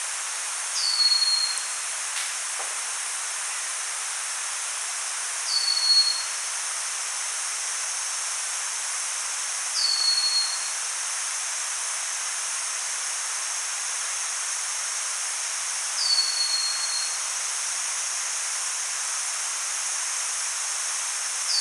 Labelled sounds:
Blue Whistling Thrush (Myophonus caeruleus)
- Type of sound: call
- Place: Gunung Halimun, Java, Indonesia
- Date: 2019-07-21 13:09
- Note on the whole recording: Possibly the same individual as my recording from one day apart